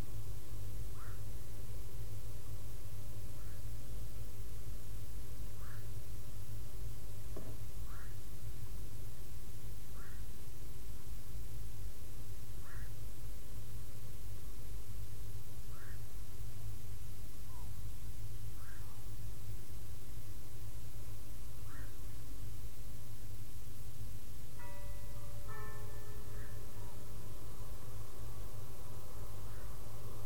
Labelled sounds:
Black-crowned Night Heron (Nycticorax nycticorax)